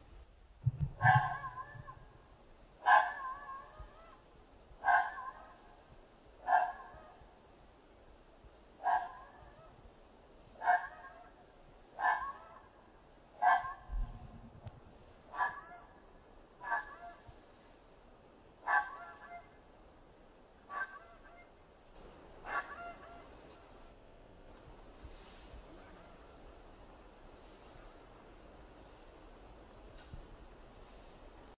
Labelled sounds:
Dusky-legged Guan (Penelope obscura)
- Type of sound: call